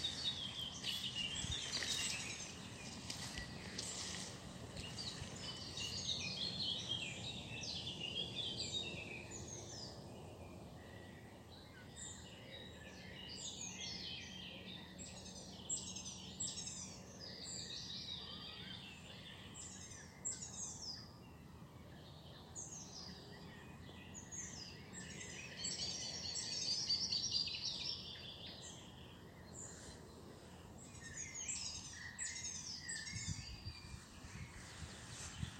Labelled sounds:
Great Tit (Parus major)
- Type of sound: song